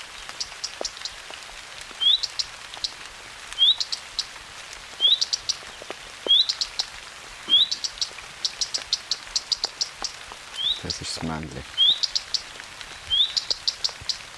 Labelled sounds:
Common Redstart (Phoenicurus phoenicurus)
- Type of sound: alarm call, call
- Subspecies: phoenicurus
- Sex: female, male
- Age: adult
- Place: Therwil, Arlesheim, Basel-Landschaft, Switzerland
- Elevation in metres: 360
- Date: 2020-06-04 09:30
- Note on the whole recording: switcher: female ist the same bird as XC562589 (cf. Martinez & Martin 2020 Dutch Birding 42: 163-174), male gives only huid calls